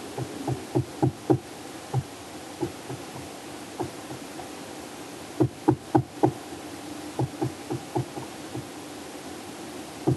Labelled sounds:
Black Woodpecker (Dryocopus martius)
- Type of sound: drumming